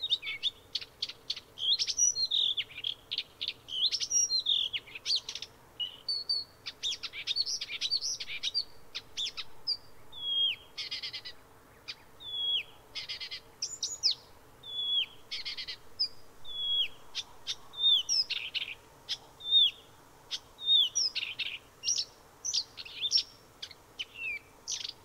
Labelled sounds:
Blyth's Reed Warbler (Acrocephalus dumetorum)